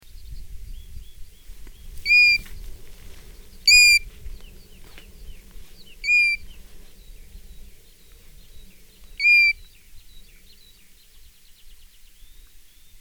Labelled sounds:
European Golden Plover (Pluvialis apricaria)
- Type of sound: call
- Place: Sokas, Latvia
- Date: 2010-05-03 9:00
- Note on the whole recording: call alarm from the ground